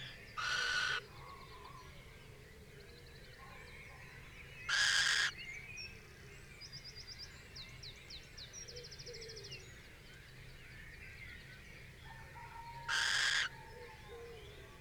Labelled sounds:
Little Owl (Athene noctua)
- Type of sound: call